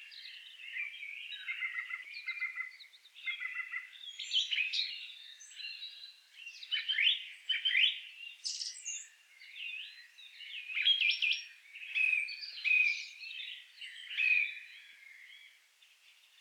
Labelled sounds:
Song Thrush (Turdus philomelos)